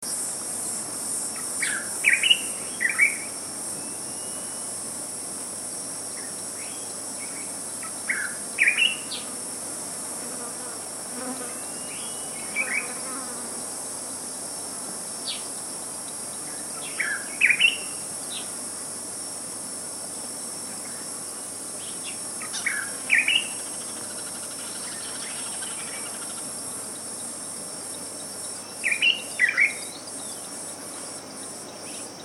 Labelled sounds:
African Red-eyed Bulbul (Pycnonotus nigricans)
- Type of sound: song
- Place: Benfontijn Gamereserve, Lejweleputswa, Free State, South Africa
- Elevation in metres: 1200
- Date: 2013-01-04